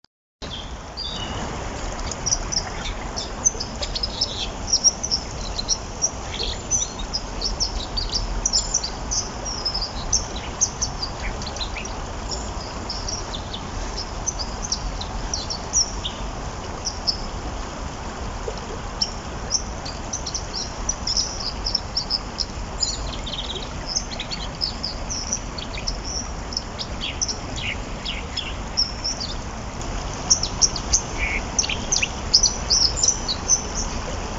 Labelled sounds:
White-throated Dipper (Cinclus cinclus)
- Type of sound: song
- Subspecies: aquaticus
- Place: Cornedo vicentino, Provincia di Vicenza, Veneto, Italy
- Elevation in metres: 220
- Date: 2022-10-21 18:30